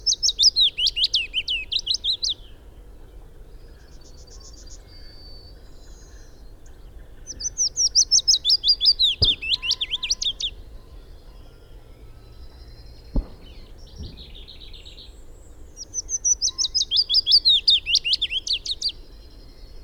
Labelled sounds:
Willow Warbler (Phylloscopus trochilus)
- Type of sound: song
- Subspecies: trochilus
- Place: Ryedale District (near West Lutton), North Yorkshire, England, United Kingdom
- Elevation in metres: 100
- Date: 2018-04-21 05:06